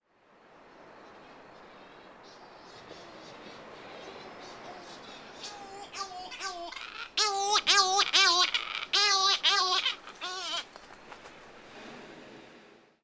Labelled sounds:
Cory's Shearwater (Calonectris borealis)
- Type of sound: flight call
- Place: Povoação, São Miguel, Açores, Portugal
- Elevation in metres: 1
- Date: 2015-07-06 23:30
- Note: A bird landing in a garden atop the cliff